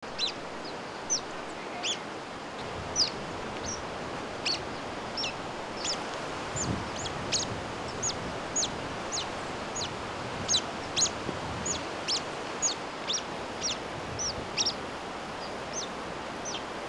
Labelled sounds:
White-browed Chat-Tyrant (Ochthoeca leucophrys)
- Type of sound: call
- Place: Tambomachay - near Cusco city, Peru
- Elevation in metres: 3725
- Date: 2008-02-15 10:30
- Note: Juvenile calling to adult